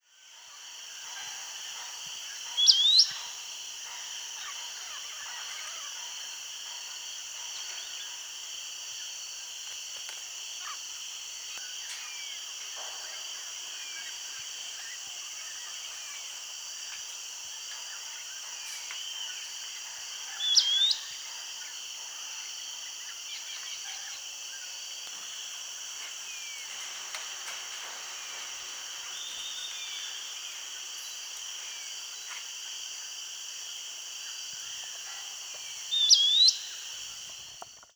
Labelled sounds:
Glossy-backed Becard (Pachyramphus surinamus)
- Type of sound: call
- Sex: male
- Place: ZF2 km 34, 80km north of Manaus, Brazil
- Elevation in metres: 110
- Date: 2019-04-03 07:45
- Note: Terra firme. Canopy, around the ZF 2- tower